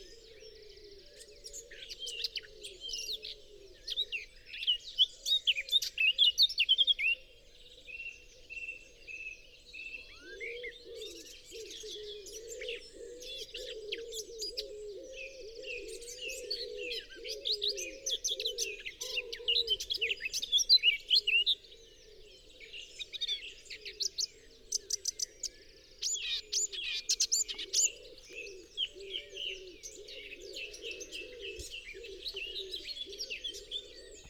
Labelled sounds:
Eurasian Blackcap (Sylvia atricapilla)
- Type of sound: song